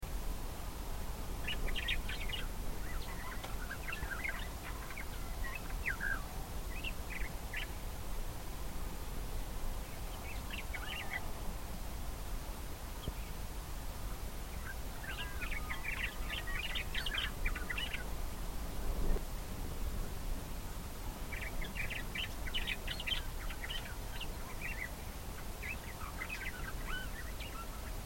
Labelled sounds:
Pale-winged Starling (Onychognathus nabouroup)
- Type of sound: call
- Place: Graaff-Reinet, Western District, Eastern Cape, South Africa
- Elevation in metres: 750
- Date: 2016-04-13 17:00